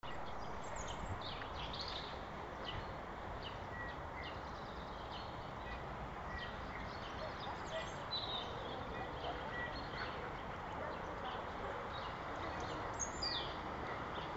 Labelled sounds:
Eurasian Bullfinch (Pyrrhula pyrrhula)
- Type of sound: song
- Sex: male
- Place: Cheboksary, gorod Cheboksary, Chuvashia, Russian Federation
- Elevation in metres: 160
- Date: 2013-04-18 13:30